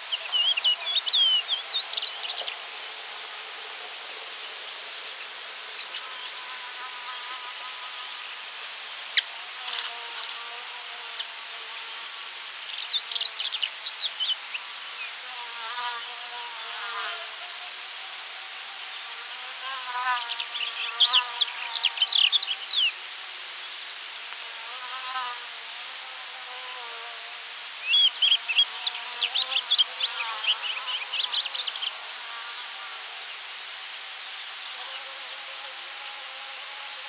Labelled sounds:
Thekla's Lark (Galerida theklae)